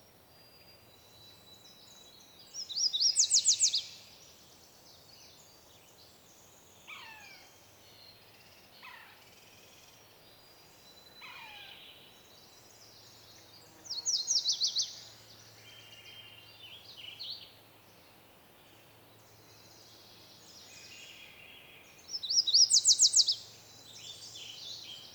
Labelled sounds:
American Yellow Warbler (Setophaga aestiva)
- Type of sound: song